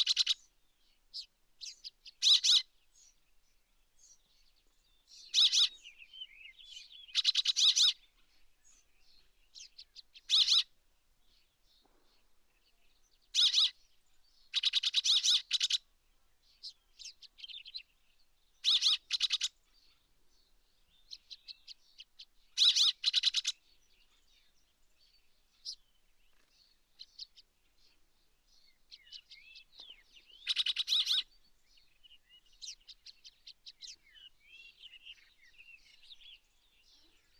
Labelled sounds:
Rock Sparrow (Petronia petronia)
- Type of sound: song